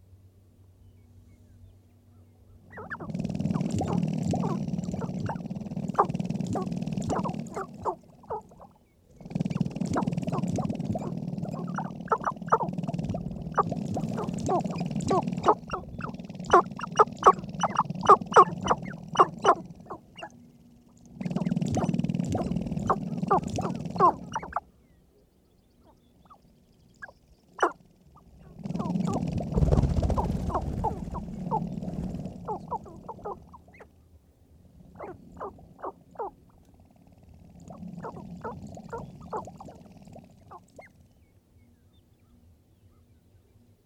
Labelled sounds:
Sharp-tailed Grouse (Tympanuchus phasianellus)
- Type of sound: song